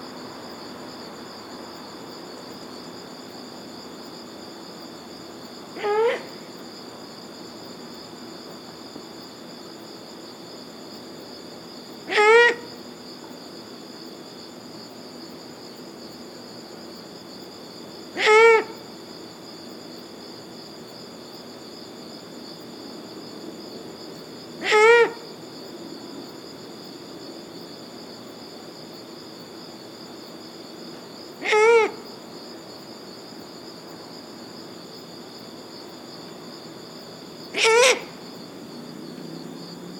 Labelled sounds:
Great Horned Owl (Bubo virginianus)
- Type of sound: call